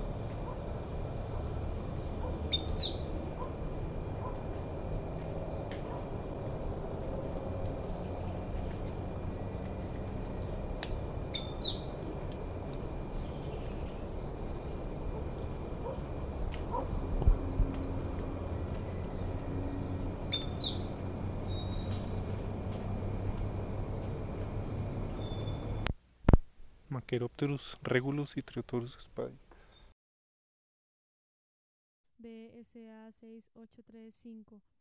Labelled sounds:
Striolated Manakin (Machaeropterus striolatus)